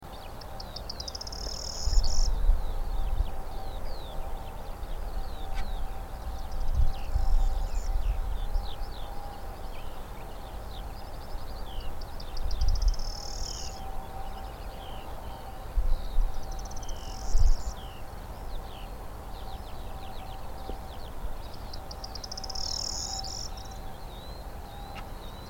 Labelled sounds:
Corn Bunting (Emberiza calandra)
- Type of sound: song
- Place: FR 11 - Fendeille, Aude, Languedoc-Roussillon, France
- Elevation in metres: 190
- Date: 2013-05-18 08:00